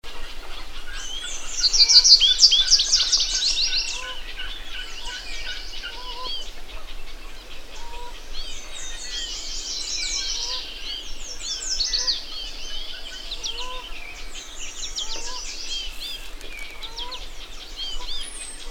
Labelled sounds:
American Goldfinch (Spinus tristis)
- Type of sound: km south of Fishing Lake, SK call, song, song and begging type calls
- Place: Canada
- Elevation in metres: 3
- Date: 2013-05-28 08:48